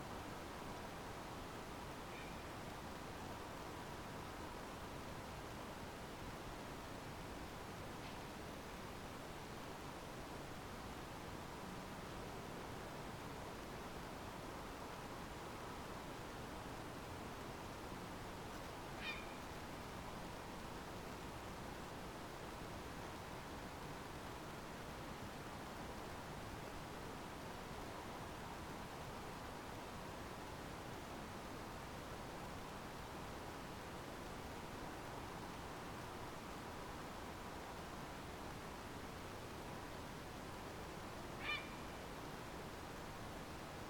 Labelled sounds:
Grey Heron (Ardea cinerea)
- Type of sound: nocturnal flight call
- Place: Great Britain (near London), Greater London, England, United Kingdom
- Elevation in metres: 70
- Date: 2021-03-20 00:55